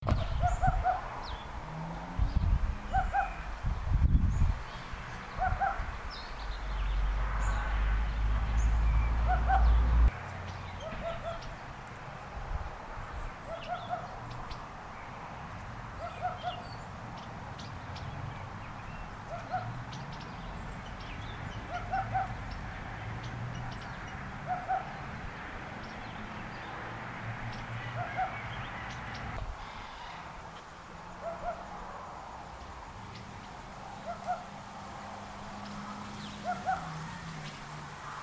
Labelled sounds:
African Hoopoe (Upupa africana)
- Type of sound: call
- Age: adult
- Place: Fleurdal, Bloemfontein, Free State, South Africa
- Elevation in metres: 1400
- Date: 2020-04-28 16:30
- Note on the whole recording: Two fledged young birds near. Call with food item in beak